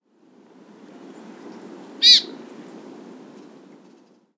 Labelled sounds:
Hermit Thrush (Catharus guttatus)
- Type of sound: call
- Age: adult
- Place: Los Osos, Montana de Oro Campground, San Luis Obispo County, California, United States
- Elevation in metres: 20
- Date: 2020-11-21 10:23
- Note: Short version of Whine? (Sennheiser ME62 omni mic, 24 inch Roché parabola, Marantz PMD 661)